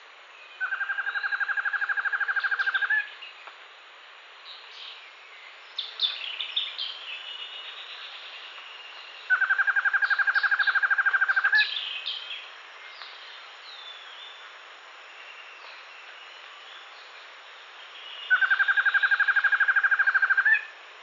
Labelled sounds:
Black-crowned Antshrike (Thamnophilus atrinucha)
- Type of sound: song
- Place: San Francisco, Antioquia (Reserva Río Claro), Colombia
- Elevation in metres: 320
- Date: 2017-01-02 10:30